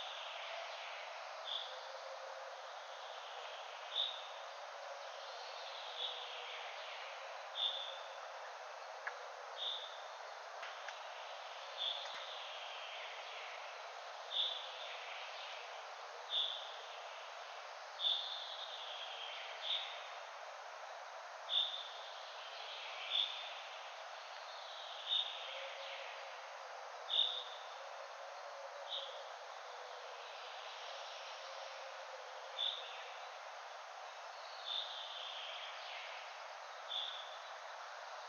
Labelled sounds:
Common Chaffinch (Fringilla coelebs)